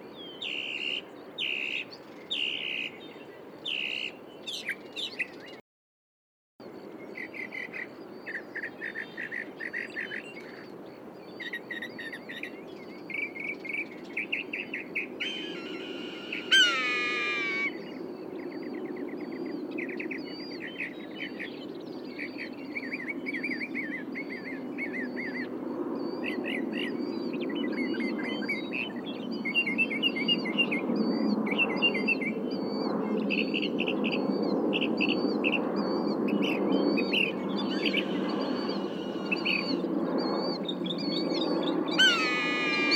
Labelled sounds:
Swainson's Hawk (Buteo swainsoni)
- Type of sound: call